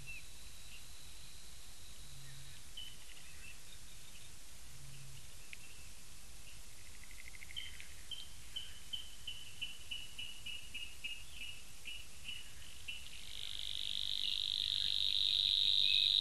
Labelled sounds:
Savi's Warbler (Locustella luscinioides)
- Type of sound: song